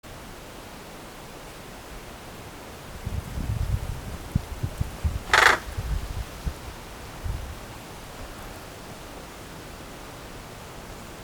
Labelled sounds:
Hooded Crow (Corvus cornix)
- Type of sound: call
- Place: Kharabalinskiy rayon, Astrakhanskaya oblast', Russian Federation
- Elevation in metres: -20
- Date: 2016-10-15 08:00